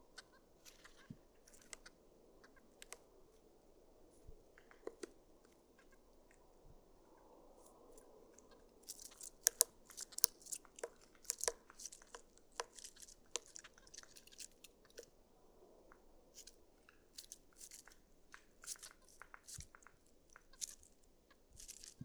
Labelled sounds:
Eurasian Three-toed Woodpecker (Picoides tridactylus)
- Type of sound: drumming